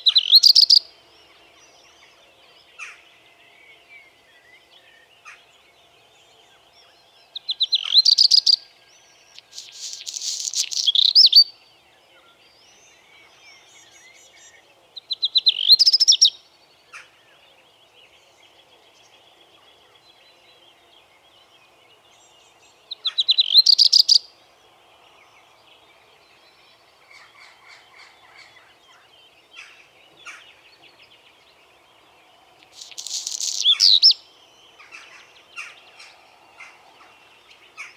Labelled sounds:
Black Redstart (Phoenicurus ochruros)
- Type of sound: song